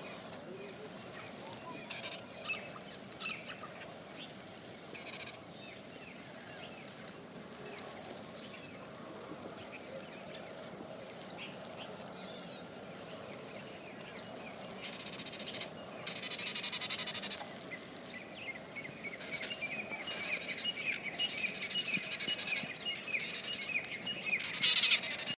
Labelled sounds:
Grey Francolin (Ortygornis pondicerianus)
- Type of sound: song